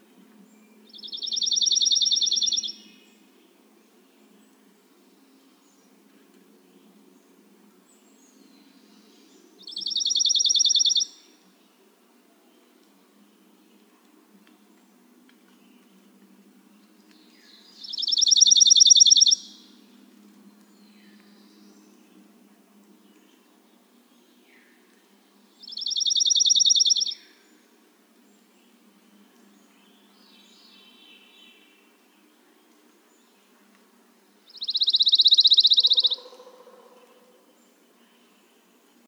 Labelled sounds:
Pine Warbler (Setophaga pinus)
- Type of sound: song